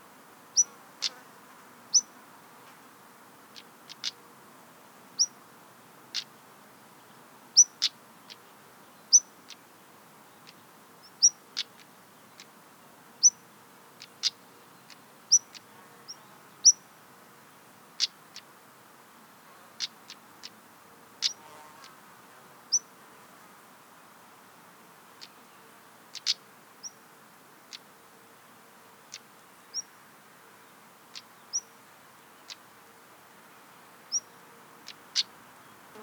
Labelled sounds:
European Stonechat (Saxicola rubicola)
- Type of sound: call